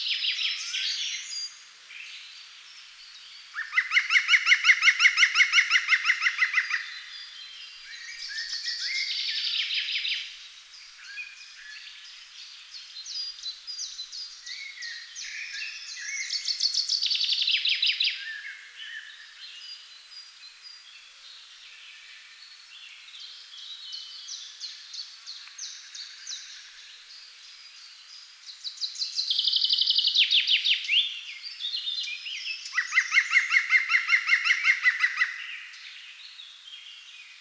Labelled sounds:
European Green Woodpecker (Picus viridis)
- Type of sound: song